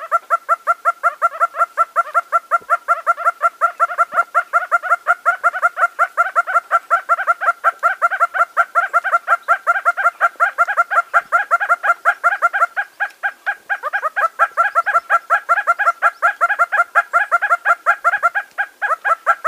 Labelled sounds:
Utcubamba Tapaculo (Scytalopus intermedius)
- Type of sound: song